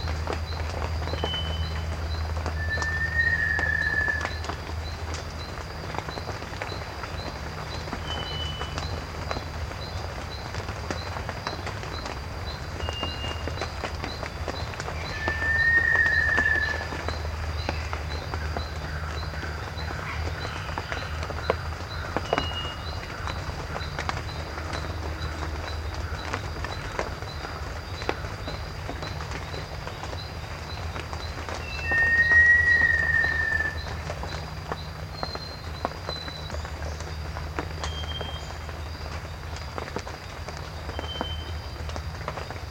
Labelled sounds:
Little Tinamou (Crypturellus soui)
- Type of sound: song